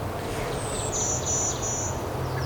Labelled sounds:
Golden-winged Warbler (Vermivora chrysoptera)
- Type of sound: song
- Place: Au Sable SF - Big Creek Rd, Michigan, United States
- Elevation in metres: 180
- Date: 2018-05-11 10:45